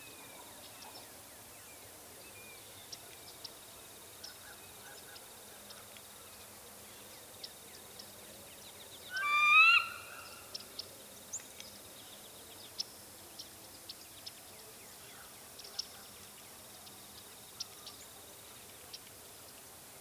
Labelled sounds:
Bald Eagle (Haliaeetus leucocephalus)